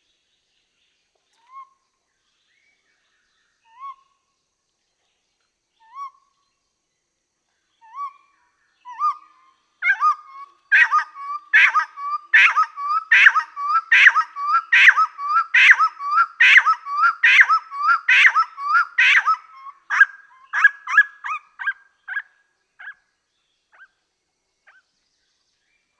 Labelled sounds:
Long-tailed Wood Partridge (Dendrortyx macroura)
- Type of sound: song